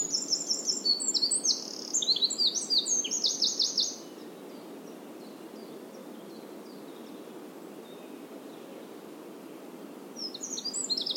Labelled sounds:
Eurasian Wren (Troglodytes troglodytes)
- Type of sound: song